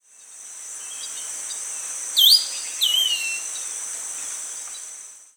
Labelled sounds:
Pink-throated Becard (Pachyramphus minor)
- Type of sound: call
- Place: Roura, Beauséjour, French Guiana
- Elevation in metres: 110
- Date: 2019-12-20 07:30